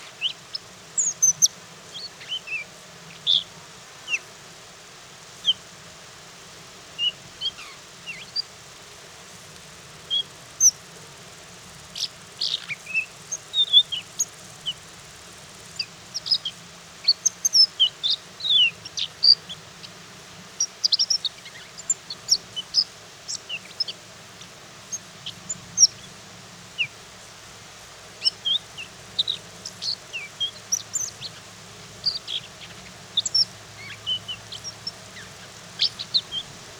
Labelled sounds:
Whinchat (Saxicola rubetra)
- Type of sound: subsong
- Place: Tullgarn, Hölö, Södermanland, Sweden
- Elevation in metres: 0
- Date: 2020-08-16 13:13